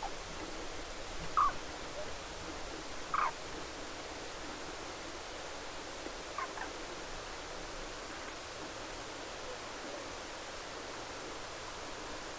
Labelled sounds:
Common Crane (Grus grus)
- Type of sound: call